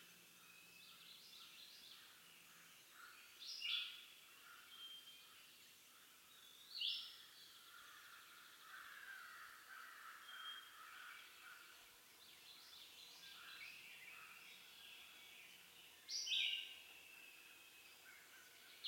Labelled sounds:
Ovenbird (Seiurus aurocapilla)
- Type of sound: song